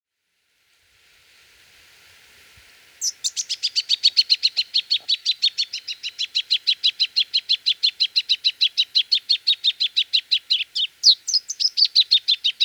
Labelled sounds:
Masked Yellowthroat (Geothlypis aequinoctialis)
- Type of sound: song
- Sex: male
- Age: adult
- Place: Chapada Diamantina. Pai Inácio/Lençois trail, Brazil
- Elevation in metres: 750
- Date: 2020-04-29 08:30